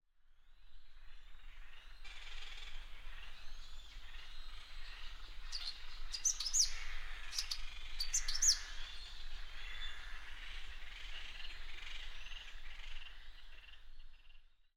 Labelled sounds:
Marquesan Monarch (Pomarea mendozae)
- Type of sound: song
- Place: Motane Nature Reserve (near Hiva Oa), Southern Group, Îles Marquises, France
- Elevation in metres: 400
- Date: 2023-05-23 10:30